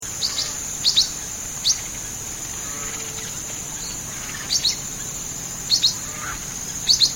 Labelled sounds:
Cobalt-rumped Parrotlet (Forpus xanthopterygius)
- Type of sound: flight call
- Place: Near Trinidad, along the road to Santa Cruz, Beni, Bolivia
- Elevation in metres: 125
- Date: 1997-02-18 17:00